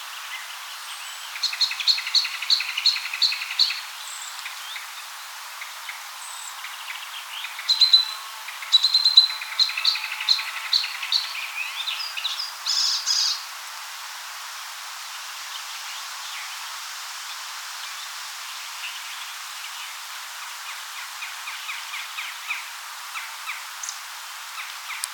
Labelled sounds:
Icterine Warbler (Hippolais icterina)
- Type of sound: song